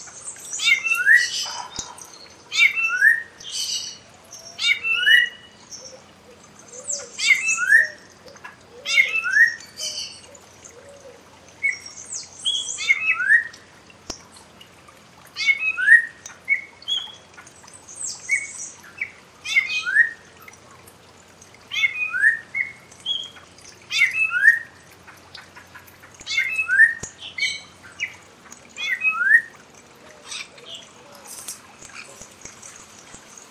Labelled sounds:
Rufous-bellied Thrush (Turdus rufiventris)
- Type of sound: call
- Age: adult
- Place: Reserva do Setor Sítio de Recreio Caraíbas-Goiânia, Goiás, Brazil
- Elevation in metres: 750
- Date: 2021-08-30 7:51